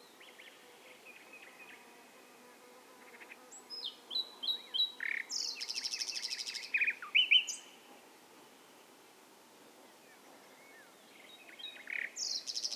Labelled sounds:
Common Nightingale (Luscinia megarhynchos)
- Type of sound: song